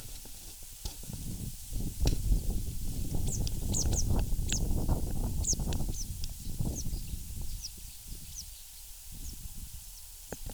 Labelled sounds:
Eastern Yellow Wagtail (Motacilla tschutschensis)
- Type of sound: flight call
- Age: juvenile
- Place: Longarini Wetland, Noto, Provincia di Siracusa, Sicilia, Italy
- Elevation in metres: 0
- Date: 2021-12-12 14:00